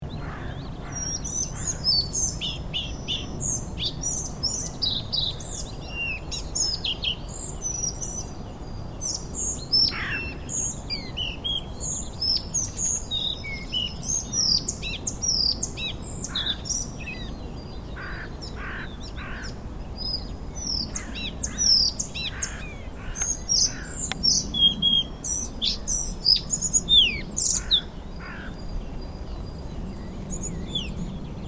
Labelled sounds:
Collared Flycatcher (Ficedula albicollis)
- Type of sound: song
- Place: Ofterdingen, Baden-Württemberg, Germany
- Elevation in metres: 450
- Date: 2011-04-29 7:30
- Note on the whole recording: quite extended version of song